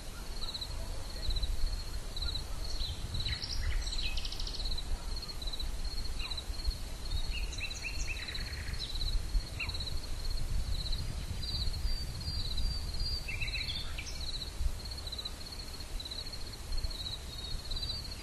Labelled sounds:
Common Nightingale (Luscinia megarhynchos)
- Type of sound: song